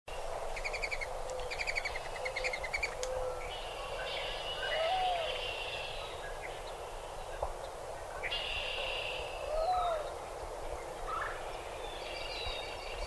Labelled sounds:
Mourning Dove (Zenaida macroura)
- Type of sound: nest-coo pair at potential nest-site
- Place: Huntingdon Valley, PA, United States
- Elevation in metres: 50
- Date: 2013-03-24 09:00